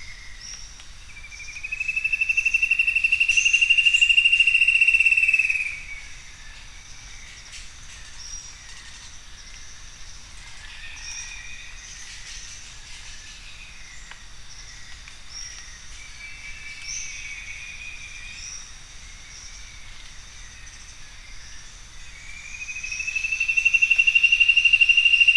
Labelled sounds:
Spot-backed Antshrike (Hypoedaleus guttatus)
- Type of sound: song